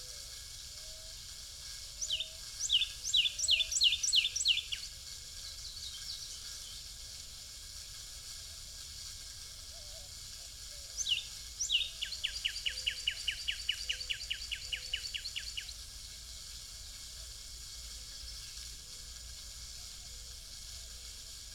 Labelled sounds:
Northern Cardinal (Cardinalis cardinalis)
- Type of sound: song